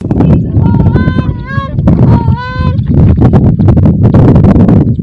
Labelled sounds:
Grey Crowned Crane (Balearica regulorum)
- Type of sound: song
- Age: adult
- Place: Nanja dam, Monduli, Arusha Region, Tanzania
- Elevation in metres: 1400
- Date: 2021-04-01 12:18